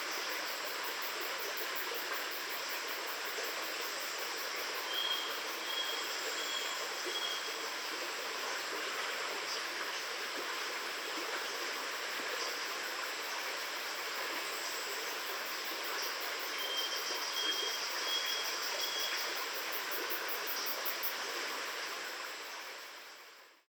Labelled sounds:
Moluccan Goshawk (Accipiter henicogrammus)
- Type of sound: call